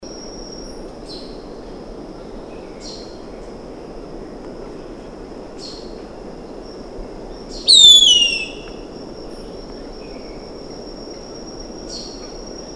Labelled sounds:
White-browed Hawk (Leucopternis kuhli)
- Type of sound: song
- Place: Itaituba, Para, Brazil
- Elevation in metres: 110
- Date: 2012-07-26 09:30